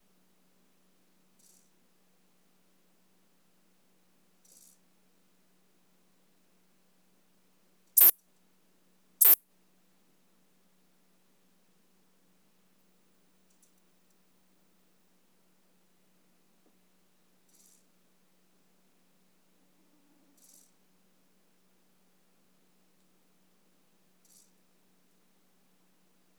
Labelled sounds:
Alpine Saddle-backed Bush-cricket (Ephippiger terrestris)
- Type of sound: calling song
- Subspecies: bormansi
- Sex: male
- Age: adult
- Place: Tessin, Sottoceneri, Monte Lema, Switzerland
- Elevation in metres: 1600
- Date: 1992-10-01
- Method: studio recording